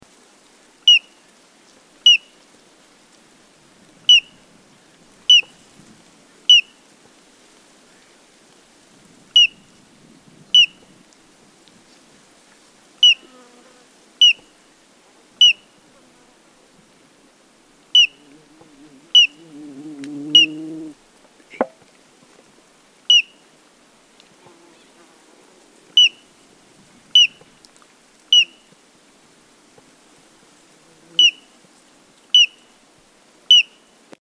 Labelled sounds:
Collared Crescentchest (Melanopareia torquata)
- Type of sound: canto
- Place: Jalapão Eco Lodge, Sao Felix do Tocantins-TO, Tocantins, Brazil
- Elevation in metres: 270
- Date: 2016-03-03 10:15
- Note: perch-height:4m; distance to observer:3m; habitat:Cerrado; recorder:Sony PCM-M10; microphone:Sennheiser ME-066; volume setting:6.; weather:Ensolarado